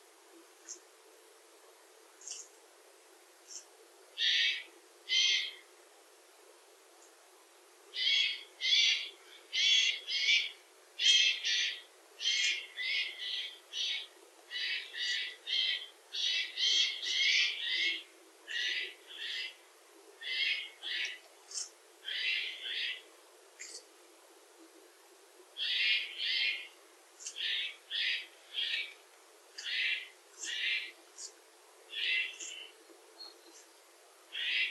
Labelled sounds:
Eurasian Jay (Garrulus glandarius)
- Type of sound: alarm call